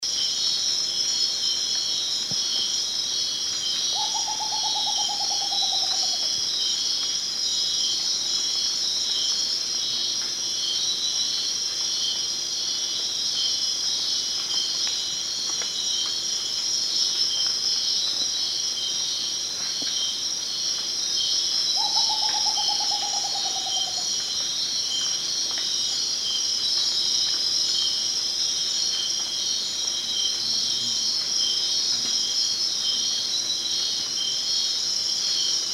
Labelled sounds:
Rufous Potoo (Nyctibius bracteatus)
- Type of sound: song
- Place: Napo: 'Gareno (Guaponi) Lodge', Ecuador
- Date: 2004-07-13 05:35